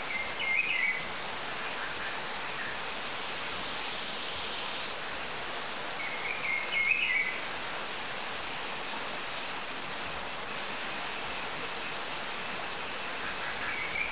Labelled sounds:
Dapple-throat (Arcanator orostruthus)
- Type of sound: song